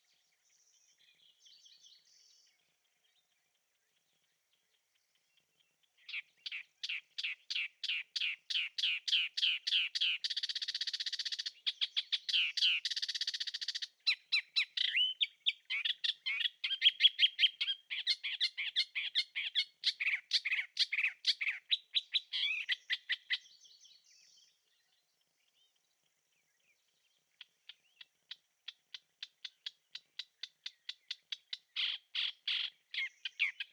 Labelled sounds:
Thick-billed Warbler (Arundinax aedon)
- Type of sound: song